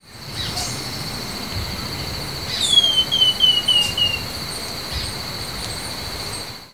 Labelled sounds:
Cinnamon Becard (Pachyramphus cinnamomeus)
- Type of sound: song
- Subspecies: cinnamomeus
- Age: adult
- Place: Cacique Térama Natural reserve, vereda Térama, El Peñón, Cundinamarca, Colombia
- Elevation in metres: 1600
- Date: 2021-05-09 13:40